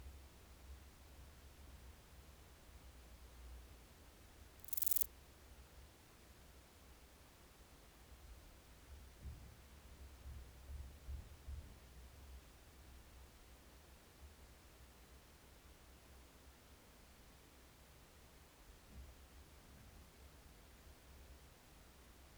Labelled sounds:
Euthystira brachyptera
- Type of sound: calling song
- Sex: male
- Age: adult
- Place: (Calabria) above Lago Arvo, 1331m, 18VI2010 loc3, Italy
- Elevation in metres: 1331
- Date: 2010-07-09 14:15
- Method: studio recording
- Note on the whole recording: 2m (l+r)